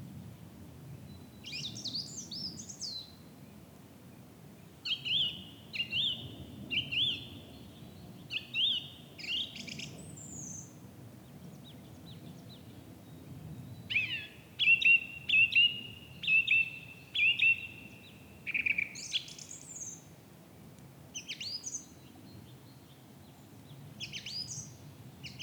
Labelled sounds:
Song Thrush (Turdus philomelos)
- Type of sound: song